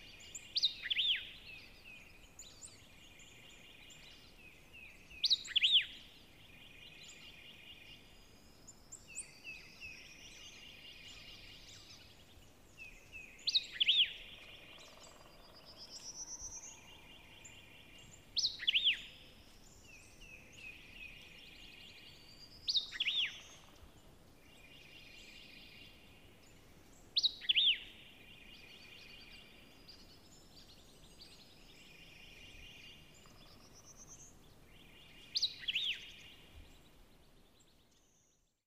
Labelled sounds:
White-eyed Vireo (Vireo griseus)
- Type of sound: song